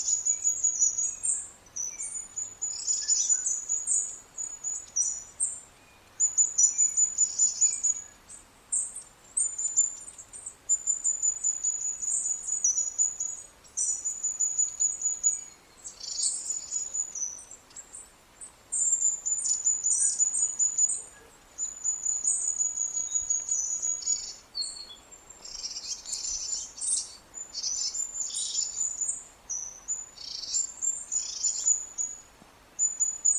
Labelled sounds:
Long-tailed Tit (Aegithalos caudatus)